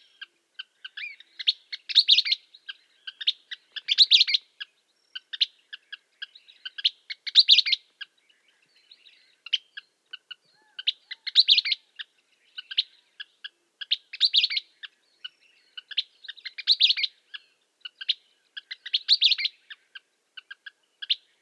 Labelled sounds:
Western Kingbird (Tyrannus verticalis)
- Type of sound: dawn song